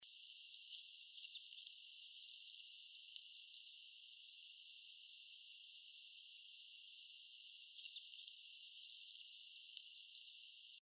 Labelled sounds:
Tyrian Metaltail (Metallura tyrianthina)
- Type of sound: song
- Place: Planada de las Diglossas, Colombia
- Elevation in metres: 2000
- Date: 2021-12-02 10:30